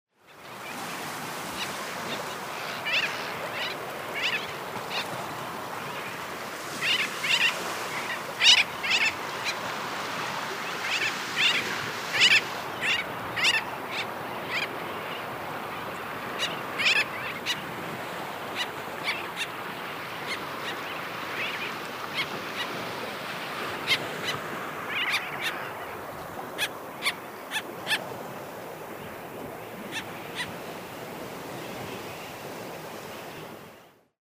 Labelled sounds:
Sooty Tern (Onychoprion fuscatus)
- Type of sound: flight call
- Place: Dry Tortugas National Park, Florida, United States
- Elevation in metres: 0
- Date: 2016-04-26 13:29
- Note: 1/2 dozen high overhead near colony, including one chasing another at end of recording